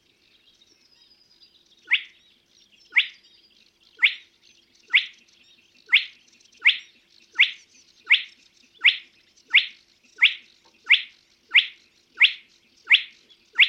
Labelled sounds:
Spotted Crake (Porzana porzana)
- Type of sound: song
- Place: Nyköping Municipality, Södermanlands län, Sweden
- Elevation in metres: 10
- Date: 2021-06-10 00:00